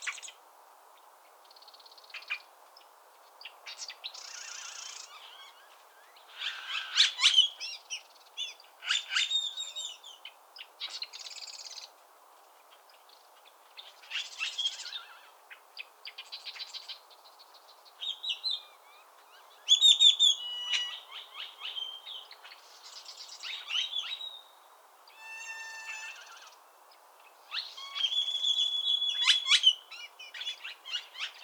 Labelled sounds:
Great-tailed Grackle (Quiscalus mexicanus)